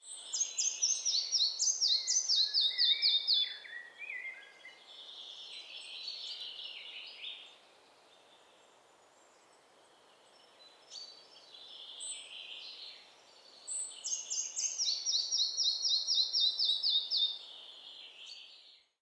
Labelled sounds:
Red-breasted Flycatcher (Ficedula parva)
- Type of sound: song
- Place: Örstig, Nyköping Municipality, Södermanland County, Sweden
- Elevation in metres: 20
- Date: 2022-05-14 15:30